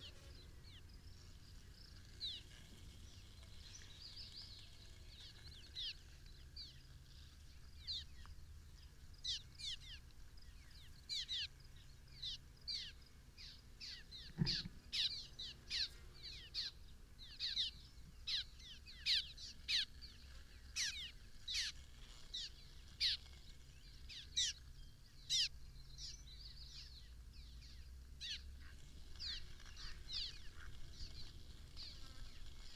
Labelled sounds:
American Cliff Swallow (Petrochelidon pyrrhonota)
- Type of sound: flight call